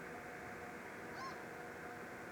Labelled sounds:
Common Gull (Larus canus)
- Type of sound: flight call, nocturnal flight call
- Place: Wijk bij Duurstede, Utrecht, Netherlands
- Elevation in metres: 4
- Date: 2020-04-04 0:16